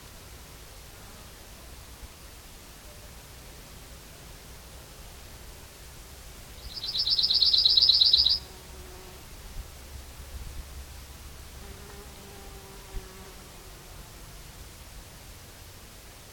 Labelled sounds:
Cirl Bunting (Emberiza cirlus)
- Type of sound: song